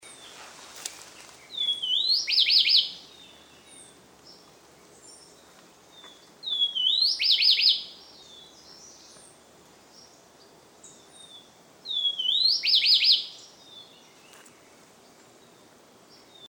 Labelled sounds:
Rufous-breasted Wren (Pheugopedius rutilus)
- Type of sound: song
- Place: Pava Negra Nature Reserve - Florencia, Caquetá., Colombia
- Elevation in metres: 1400
- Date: 2021-11-05 10:30